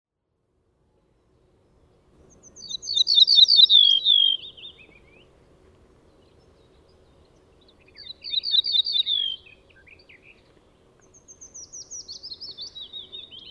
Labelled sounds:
Ortolan Bunting (Emberiza hortulana)
- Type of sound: call, song
- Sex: male
- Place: Elverum, Hedmark, Norway
- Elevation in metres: 200
- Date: 2013-05-30 15:00